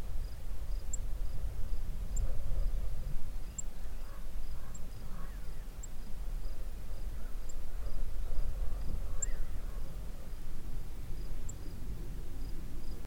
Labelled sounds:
Black-throated Sparrow (Amphispiza bilineata)
- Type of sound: call